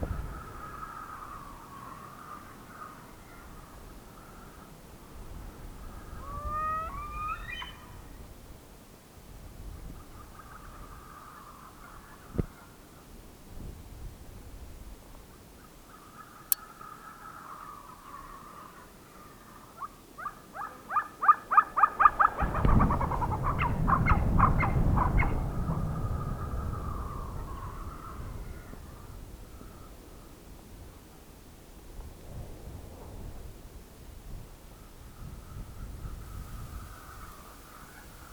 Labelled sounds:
Tibetan Snowcock (Tetraogallus tibetanus)
- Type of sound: call